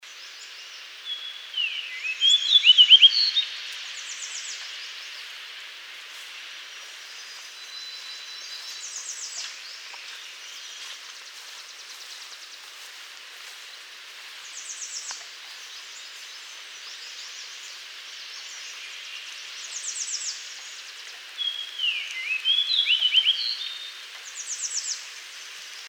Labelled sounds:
Red Fox Sparrow (Passerella iliaca)
- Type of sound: song
- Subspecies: zaboria
- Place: Tupper Road 201, Peace River, British Columbia, Canada
- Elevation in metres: 900
- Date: 2014-06-14 08:39
- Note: Individual No 2, 1st recording of it